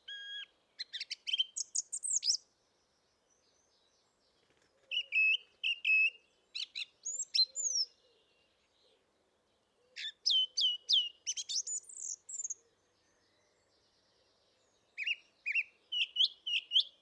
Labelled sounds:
Song Thrush (Turdus philomelos)